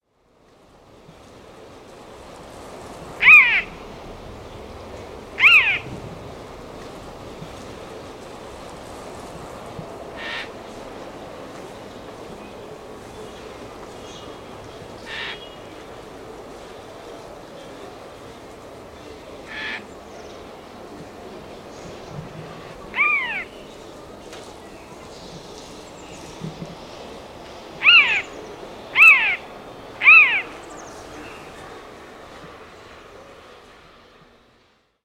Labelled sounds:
Eurasian Jay (Garrulus glandarius)
- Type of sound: call, imitation
- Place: Bocchigliero, Provincia di Cosenza, Calabria, Italy
- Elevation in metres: 850
- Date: 2020-08-25 16:56
- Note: Individual who imitates the Buzzard